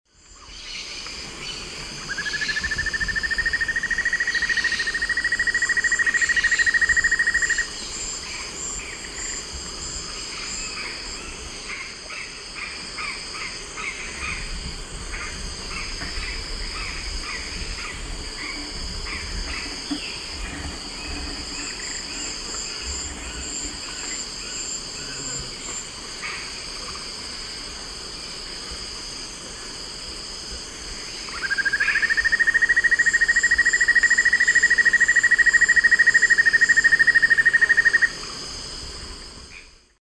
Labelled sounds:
White-necked Puffbird (Notharchus hyperrhynchus)
- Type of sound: song
- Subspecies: hyperrhynchus
- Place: Orellana: 'Yuturi Lodge', s-bank Río Napo, Ecuador
- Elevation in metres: 220